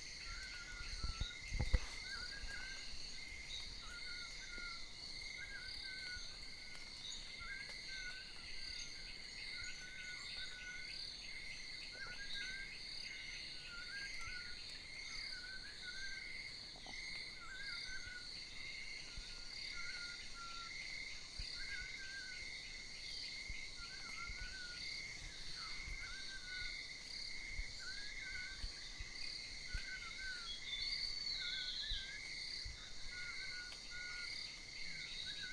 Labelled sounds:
Short-tailed Akalat (Sheppardia poensis)
- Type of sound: song